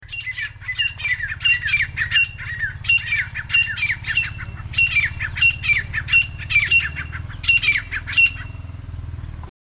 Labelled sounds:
Grey Francolin (Ortygornis pondicerianus)
- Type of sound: Call
- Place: Hampi, India
- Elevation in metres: 450
- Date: 2012-01-28 11:00